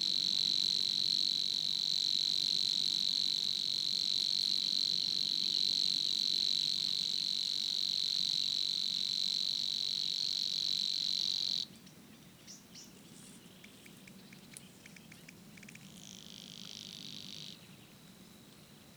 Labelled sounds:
Savi's Warbler (Locustella luscinioides)
- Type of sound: song